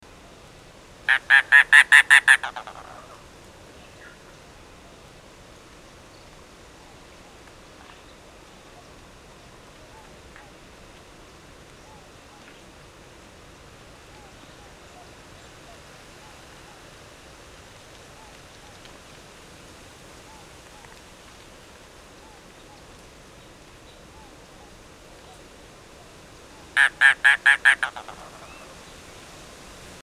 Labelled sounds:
Mangrove Cuckoo (Coccyzus minor)
- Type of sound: song
- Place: Puerto Arista, Chiapas, Mexico
- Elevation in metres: 10
- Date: 2015-03-31 11:45